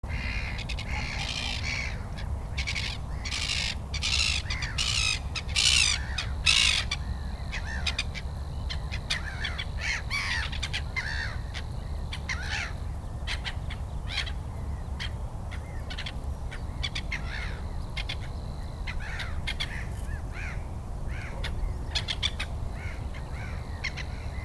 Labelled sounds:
Black-headed Gull (Chroicocephalus ridibundus)
- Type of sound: flight call
- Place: Novocheboksarsk, gorod Novocheboksarsk, Chuvashia, Russian Federation
- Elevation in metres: 80
- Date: 2014-04-20 09:30